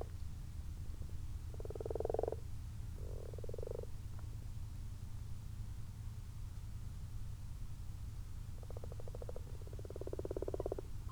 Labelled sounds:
Common Frog (Rana temporaria)
- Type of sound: advertisement call